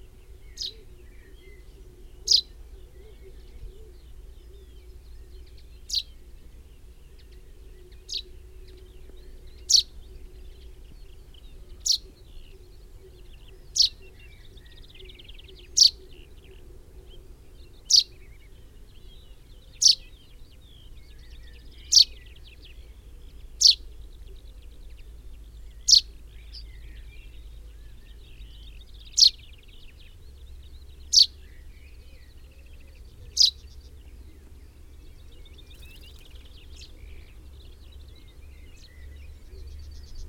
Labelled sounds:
Common Chaffinch (Fringilla coelebs)
- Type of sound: begging call